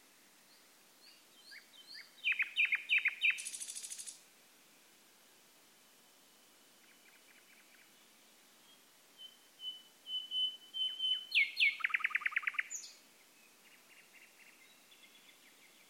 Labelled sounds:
Common Nightingale (Luscinia megarhynchos)
- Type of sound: song